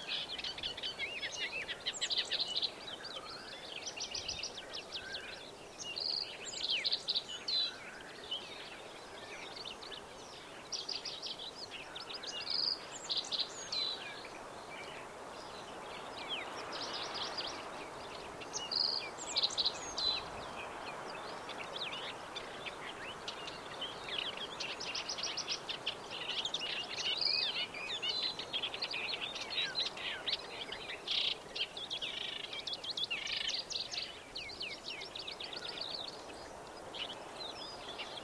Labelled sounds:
Thick-billed Warbler (Arundinax aedon)
- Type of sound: song